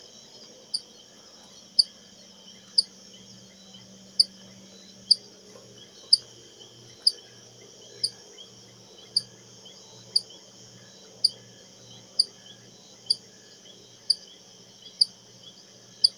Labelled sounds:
Scissor-tailed Nightjar (Hydropsalis torquata)
- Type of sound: song
- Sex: male
- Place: Capão do Leão, Rio Grande do Sul, Brazil
- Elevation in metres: 60
- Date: 2018-10-27 19:25
- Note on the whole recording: Vocalizando desde um pique de cerca, e após 01:20, pousado em um galho seco, a cerca de 2,5 metros de altura